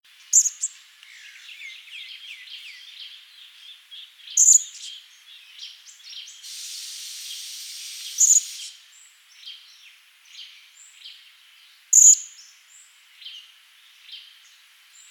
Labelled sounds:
Blue-crowned Hanging Parrot (Loriculus galgulus)
- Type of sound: call
- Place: West Coast Park, Singapore
- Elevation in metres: 10
- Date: 2020-04-02 10:21
- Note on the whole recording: A male calling from beside a tree as a female (silent throughout) investigates a cavity, presumably as a potential nesting hole. Towards the later part of the recording (timestamp unsure) it flew to the tree and perched at the top of the cavity (but did not seem to change its call type)